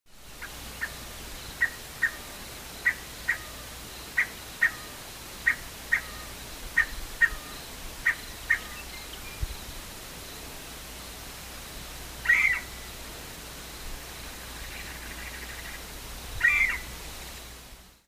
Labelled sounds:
Scaled Quail (Callipepla squamata)
- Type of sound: Covey call and 'song'
- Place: Chisos Basin, Big Bend NP, Brewster Co. TX, United States
- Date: 2010-07-15